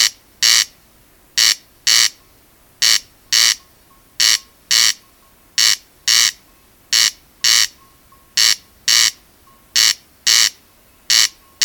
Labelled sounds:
Corn Crake (Crex crex)
- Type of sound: song